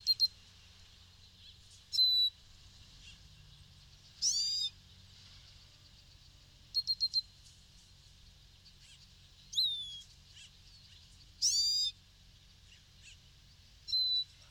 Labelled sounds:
Lesser Goldfinch (Spinus psaltria)
- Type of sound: call
- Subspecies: psaltria
- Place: Iztapalapa (near Ciudad de México), Ciudad de México, Mexico
- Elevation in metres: 2200
- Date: 2020-09-07 09:00